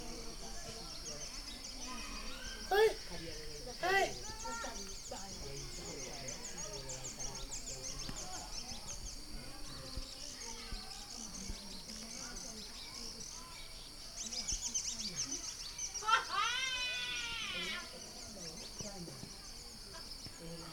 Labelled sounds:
White-rumped Swiftlet (Aerodramus spodiopygius)
- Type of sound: flight call
- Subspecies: reichenowi
- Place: Toragao, Rotokas, Autonomous Region of Bougainville, Papua New Guinea
- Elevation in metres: 600
- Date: 2014-05-28 15:00
- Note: A large flock feeding above the rooftops of town, calling fairly frequently. Cloudy conditions